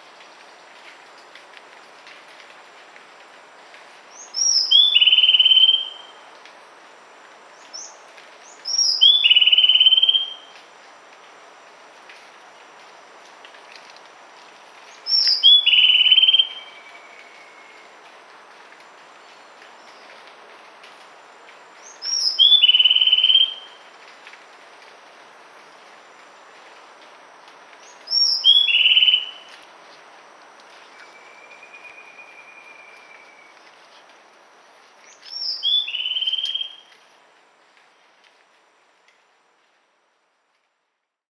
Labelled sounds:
White-breasted Wood Wren (Henicorhina leucosticta)
- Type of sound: song